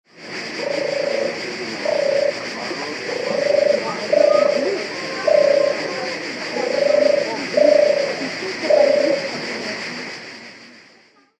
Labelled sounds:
European Turtle Dove (Streptopelia turtur)
- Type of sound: song
- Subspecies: turtur
- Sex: male
- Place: Pag (near Novalja), Općina Novalja, Ličko-senjska županija, Croatia
- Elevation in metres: 10
- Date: 2021-08-15 09:00